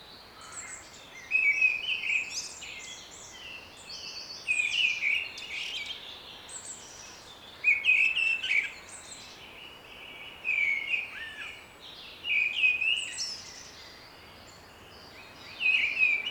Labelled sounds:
Mistle Thrush (Turdus viscivorus)
- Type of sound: song